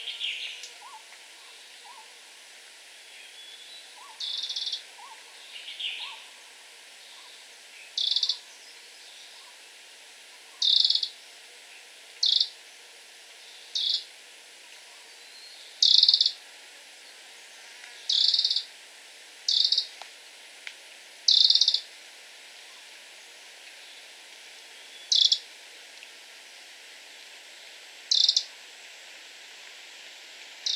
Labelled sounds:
Little Pied Flycatcher (Ficedula westermanni)